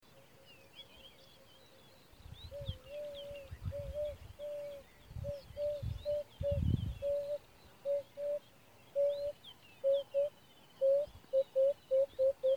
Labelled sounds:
Emerald-spotted Wood Dove (Turtur chalcospilos)
- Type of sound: song
- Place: Gembe Hills, Kenya
- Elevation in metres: 1400
- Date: 2017-11-28 06:30